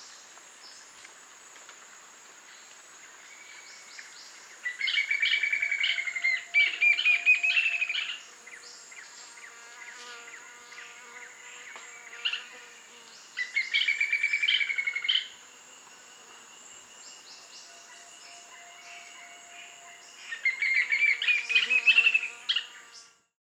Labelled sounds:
Dusky Antbird (Cercomacroides tyrannina)